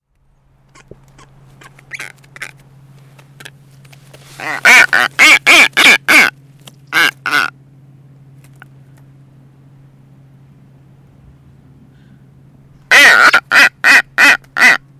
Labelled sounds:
Blue-footed Booby (Sula nebouxii)
- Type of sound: alarm call
- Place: Isla Lobos, Ecuador
- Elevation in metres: 0
- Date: 2016-08-02 15:00